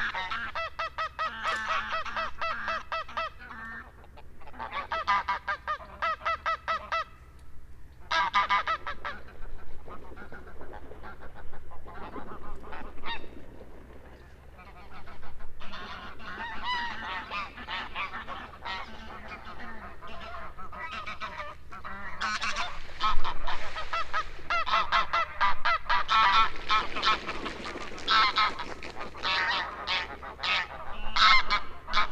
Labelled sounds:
Greylag Goose (Anser anser)